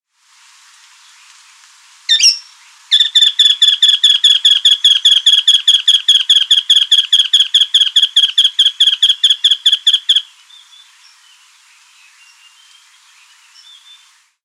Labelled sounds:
Chusquea Tapaculo (Scytalopus parkeri)
- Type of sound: song
- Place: Podocarpus Cajanuma, Loja, Ecuador
- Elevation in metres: 2500
- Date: 1992-12-25
- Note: ID certainty 90%. (Archiv. tape 35 side B track 26 seq. A)